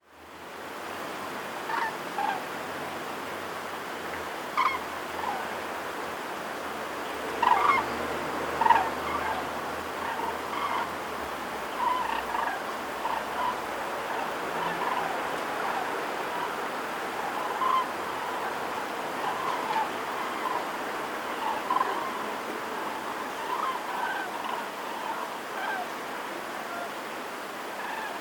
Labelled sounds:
Common Crane (Grus grus)
- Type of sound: nocturnal flight call
- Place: Genova, Città Metropolitana di Genova, Liguria, Italy
- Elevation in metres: 10
- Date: 2021-03-09 20:24